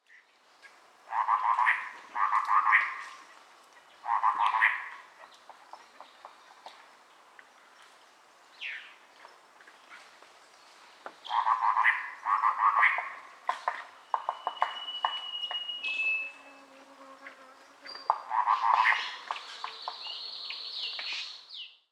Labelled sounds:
White-browed Scimitar Babbler (Pomatorhinus schisticeps)
- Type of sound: call
- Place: Doi Pha Hom Pok National Park, Fang, Chiang Mai, Thailand
- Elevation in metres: 1700
- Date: 2016-03-03 17:00